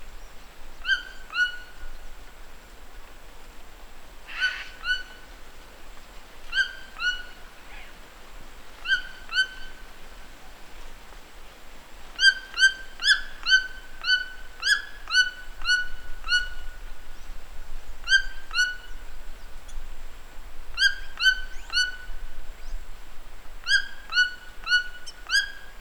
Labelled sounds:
White-throated Toucan (Ramphastos tucanus)
- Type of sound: song